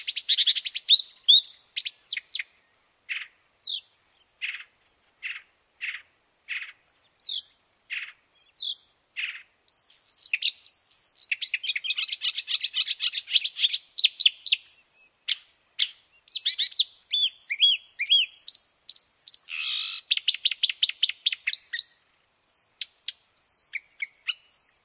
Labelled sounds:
Marsh Warbler (Acrocephalus palustris)